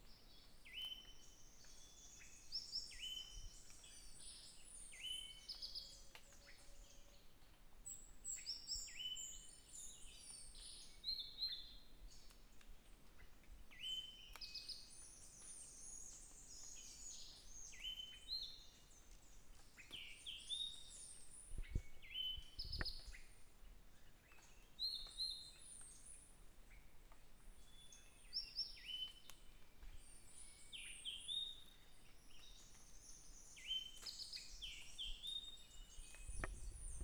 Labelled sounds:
Orange-bellied Euphonia (Euphonia xanthogaster)
- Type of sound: dawn song